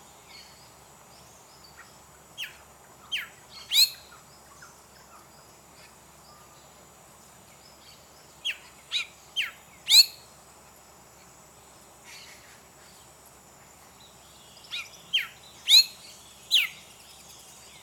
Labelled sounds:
Olivaceous Saltator (Saltator olivascens)
- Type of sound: song